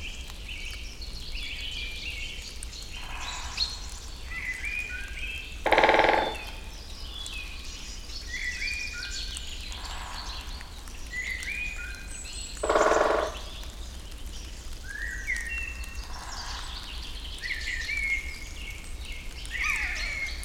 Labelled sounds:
Great Spotted Woodpecker (Dendrocopos major)